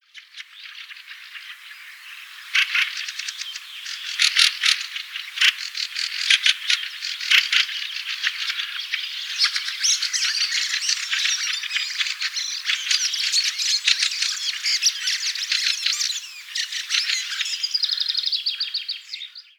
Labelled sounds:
Fieldfare (Turdus pilaris)
- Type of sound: song
- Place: Levanger, Nord-Trøndelag, Norway
- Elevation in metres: 60
- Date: 2015-04-25 08:30